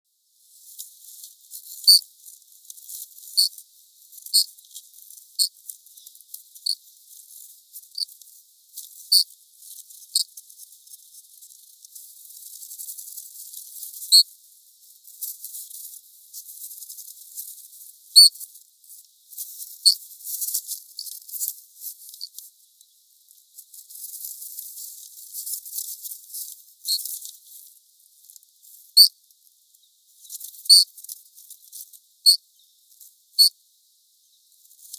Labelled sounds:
Common Swift (Apus apus)
- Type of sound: after mating ceremony
- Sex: female, male
- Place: Wiesbaden, Hesse, Germany
- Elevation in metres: 140
- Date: 2013-05-09 09:00
- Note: Bevor ich Übersetzungsfehler mache, …;-) Letztes Jahr (2013) wartete ein Mauersegler fast 14 Tage auf die Ankunft des zweiten Mauerseglers, vermutlich auf das Weibchen. Das der/die NEUE ankam war nicht zu verkennen und ich startete sofort ein Video. Fast eine Stunde dauerte es bis auch der zweite Segler in den Kasten zurückkam. Dann begann ein Paarungsritual das zum Teil sehr heftig und laut durchgeführt wurde. Diese Stimmen waren auch für das Mikrofon zu laut und sind fast unbrauchbar. Aber zum Ende hörte ich leise Stimmen, die von den Seglern nicht oft zu hören sind. Um einige Pausen gekürzt sind diese Stimmen in dem File zusammengefasst. Die raschelnden Geräusche entstanden durch die Bewegung der Segler